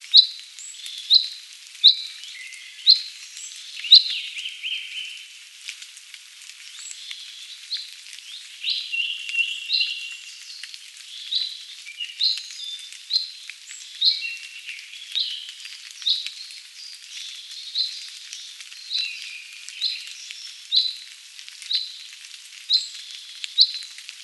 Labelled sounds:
Common Chaffinch (Fringilla coelebs)
- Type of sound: alarm call
- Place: Augsburg, Siebentischwald, (NoBa), Germany
- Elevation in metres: 500
- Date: 2014-05-15 08:00
- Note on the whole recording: in mixed forest - at rain-day